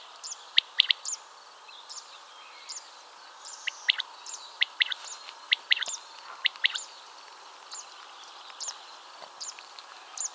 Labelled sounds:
Common Quail (Coturnix coturnix)
- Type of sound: song